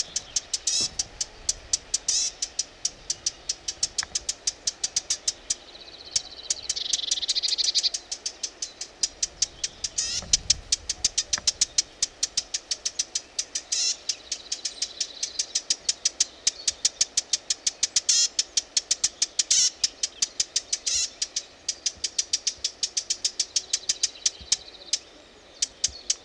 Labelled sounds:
Eurasian Blackcap (Sylvia atricapilla)
- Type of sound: alarm call